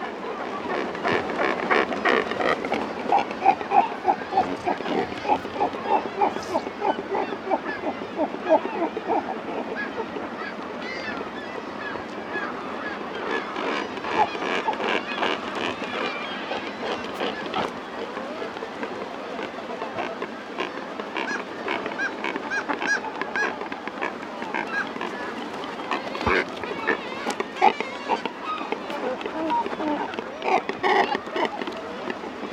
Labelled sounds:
European Shag (Gulosus aristotelis)
- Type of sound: call